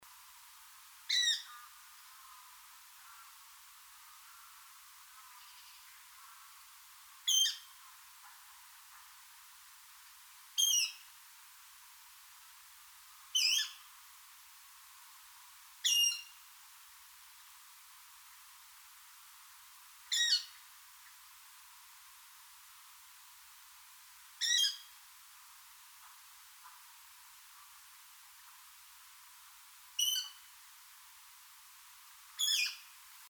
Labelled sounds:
Water Rail (Rallus aquaticus)
- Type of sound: call
- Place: Riserva Naturale Regionale della Foce dell'Isonzo Isola della Cona, Italy
- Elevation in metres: 0
- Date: 2017-11-28 10:00